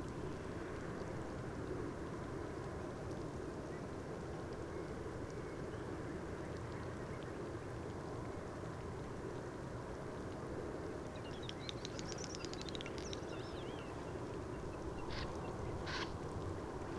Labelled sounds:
Great Snipe (Gallinago media)
- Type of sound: song